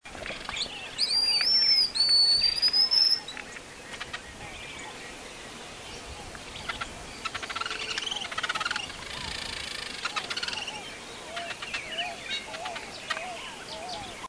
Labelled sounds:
White-naped Xenopsaris (Xenopsaris albinucha)
- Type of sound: song
- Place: Riacho de Santana, state of Bahia, Brazil
- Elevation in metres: 470
- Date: 2009-10-12 14:20